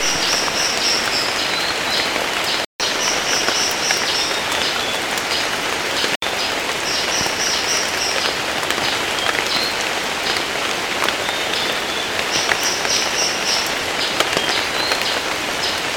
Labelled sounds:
Streak-capped Treehunter (Thripadectes virgaticeps)
- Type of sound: song
- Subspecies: tachirensis
- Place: SAF7, Colombia
- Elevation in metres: 1635
- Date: 2019-04-18 05:45